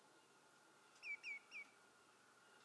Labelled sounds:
Common Greenshank (Tringa nebularia)
- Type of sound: call, flight call
- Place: Knott End-on-Sea, Fylde, Lancashire, England, United Kingdom
- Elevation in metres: 0
- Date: 2015-08-17 09:00